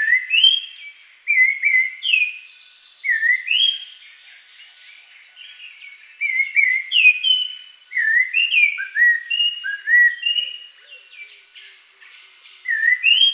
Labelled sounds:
Abyssinian Ground Thrush (Geokichla piaggiae)
- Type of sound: song